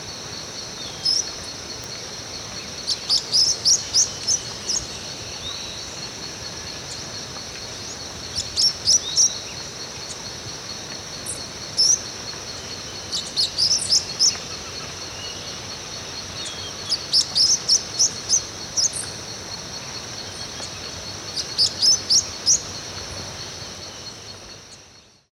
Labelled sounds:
Dusky-billed Parrotlet (Forpus modestus)
- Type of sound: song